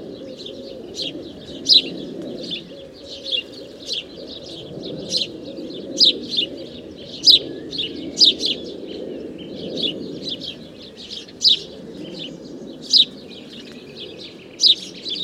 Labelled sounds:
House Sparrow (Passer domesticus)
- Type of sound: call